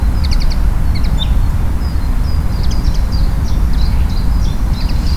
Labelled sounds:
Common Linnet (Linaria cannabina)
- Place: Dziki Park Angielski na Gocławiu (near Warszawa), Warszawa, Mazowieckie, Poland
- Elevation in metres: 80
- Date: 2021-05-16 08:30